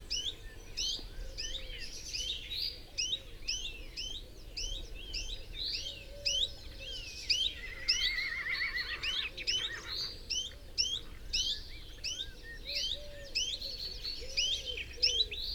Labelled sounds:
Common Chiffchaff (Phylloscopus collybita)
- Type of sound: call
- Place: Ryedale District (near Helperthorpe), North Yorkshire, England, United Kingdom
- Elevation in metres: 80
- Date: 2016-06-04 06:16